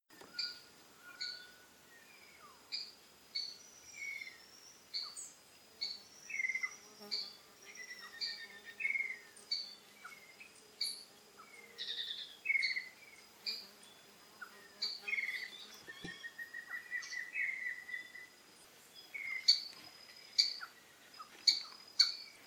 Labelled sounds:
Helmeted Pygmy Tyrant (Lophotriccus galeatus)
- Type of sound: call
- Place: Sinop, Mato Grosso, Estrada Clotilde, Brazil
- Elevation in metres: 380
- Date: 2022-09-17 8:03